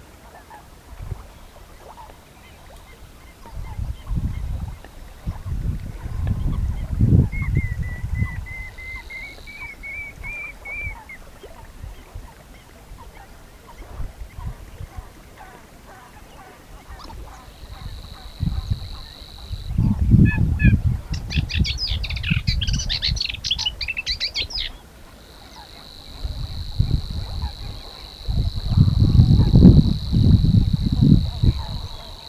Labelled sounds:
Moustached Warbler (Acrocephalus melanopogon)
- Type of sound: song